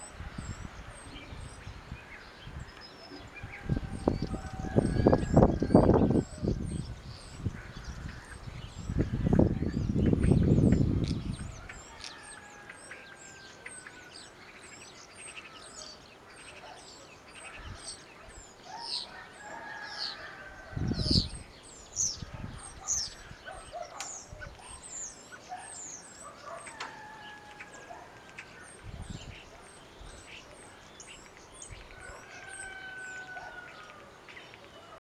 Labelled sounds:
Common Starling (Sturnus vulgaris)
- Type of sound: song